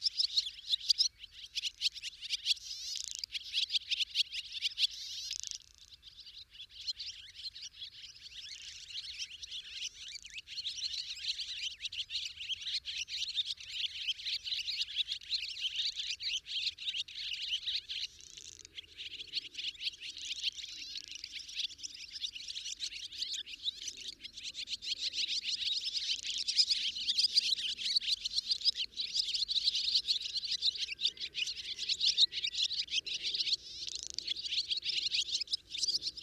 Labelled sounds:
Barn Swallow (Hirundo rustica)
- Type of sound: song